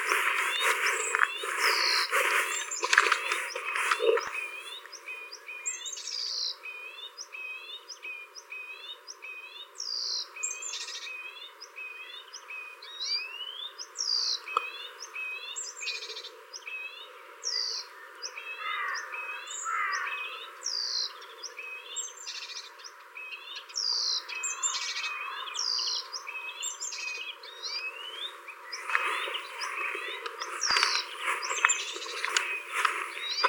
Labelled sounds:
European Greenfinch (Chloris chloris)